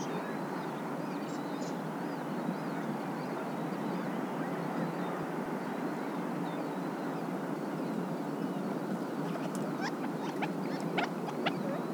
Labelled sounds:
Gambel's Quail (Callipepla gambelii)
- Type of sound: call